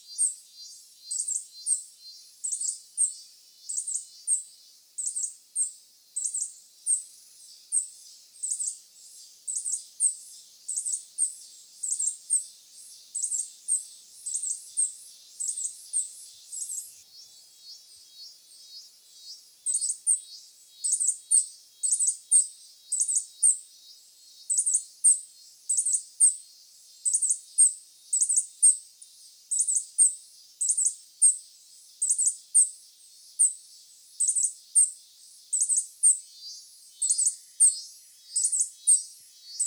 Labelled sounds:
Great-billed Hermit (Phaethornis malaris)
- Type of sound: song